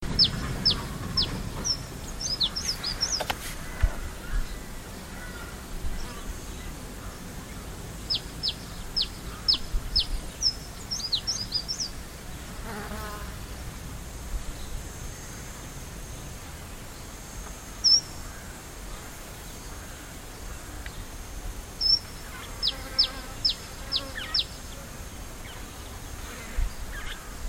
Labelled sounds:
Malachite Sunbird (Nectarinia famosa)
- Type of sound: call, song
- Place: Inxuba Yethemba Local Municipality (near Visrivier), Stormberg District, Eastern Cape, South Africa
- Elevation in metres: 1000
- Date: 2020-12-19 11:30